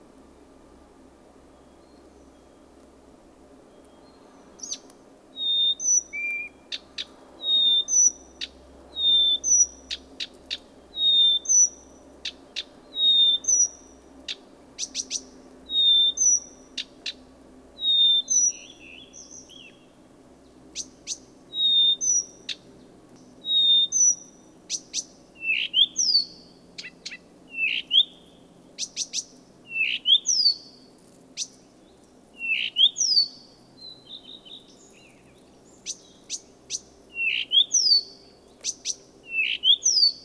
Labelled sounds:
Blyth's Reed Warbler (Acrocephalus dumetorum)
- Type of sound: imitation, song
- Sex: male
- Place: Vändra, Põhja-Pärnumaa Rural Municipality, Pärnu maakond, Estonia
- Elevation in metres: 40
- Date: 2023-05-24 02:30
- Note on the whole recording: 6th one! The cutest sounding so far, he did all these cute parts and it made me smile the whole time!! 1 curious mouse was also interested in my recorder for a while lol Was next to a road, inside a lilac bush. Put recorder inside grass. Got so close to him, so I was super lucky!!! My recordings are always around 1 hour or so long, to get MAXIMUM epic moments from their songs, as sometimes they make certain unique parts maybe 2x a time so it is always cool to get lots of different mimicries and epic tempos recorded! Sometimes i can't get more than 30 minutes because time ran out or weather was bad and had to get as much as I could. But usual goal is atleast 1h, as I don't wanna miss any cool parts!!! Cleaned audio from self made noise and sometimes shortened pauses. Used Tascam DR-05x to record this with barabol what has Videomic Me mic attached to my Tascam